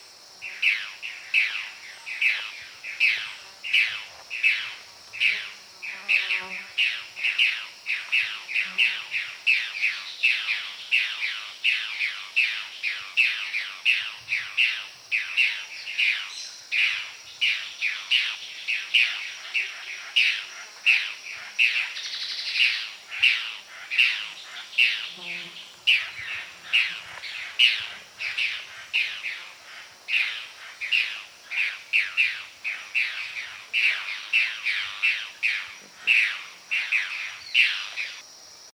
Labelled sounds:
Saturnine Antshrike (Thamnomanes saturninus)
- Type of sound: call